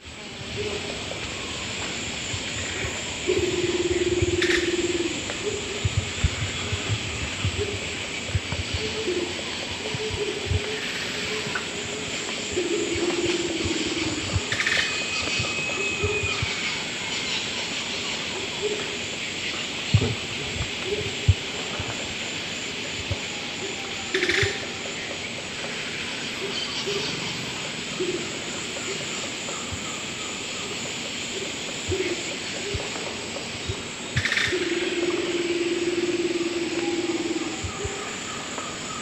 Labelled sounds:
Rufous Motmot (Baryphthengus martii)
- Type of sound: call, song
- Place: Gareno Lodge, Napo, Ecuador
- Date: 2006-02-17 10:00
- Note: ID certainty 100%. (Archiv. tape 192 side B track 44 seq. A)